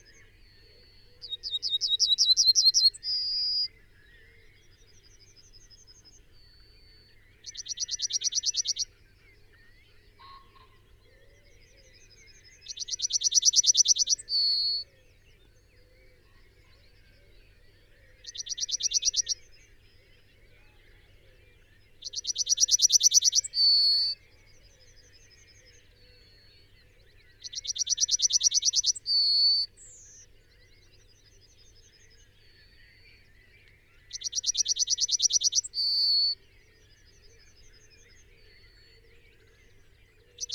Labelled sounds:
Yellowhammer (Emberiza citrinella)
- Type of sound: song